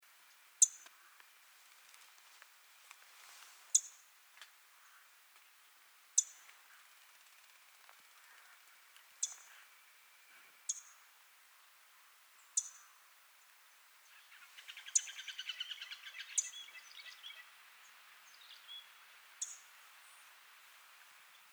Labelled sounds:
Striped Sparrow (Oriturus superciliosus)
- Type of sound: call
- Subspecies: palliatus
- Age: adult
- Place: P.N. Cascada de Basaseachic, Chihuahua, Mexico
- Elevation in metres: 2000
- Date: 2021-08-13 07:24
- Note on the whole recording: in response to playback; chips and seeps from the tops of 2-5 m saplings in a clearing at Cabanas San Lorenzo; gets louder as the recording progresses, especially after 0:40; interval shortened at 4:08, more calls RPB in a somewhat chanting, song-like fashion, alternating between call types; shortened again at 6:46, more of the same alternating repetition of call types